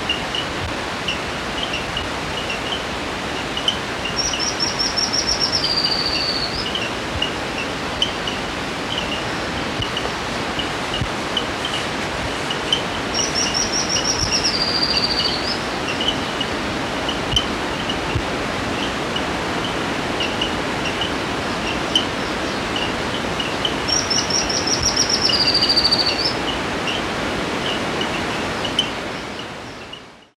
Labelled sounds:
White-browed Spinetail (Hellmayrea gularis)
- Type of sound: song